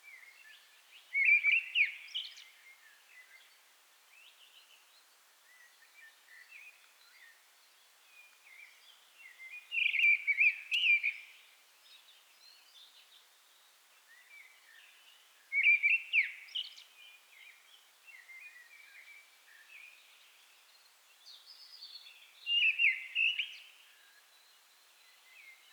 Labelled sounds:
Common Blackbird (Turdus merula)
- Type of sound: song
- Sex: male
- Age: adult
- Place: Stolowe Mts. National Park (near Kudowa-Zdrój), Kłodzko County, Lower Silesian Voivodeship, Poland
- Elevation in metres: 750
- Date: 2020-04-30 07:10
- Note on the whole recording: slope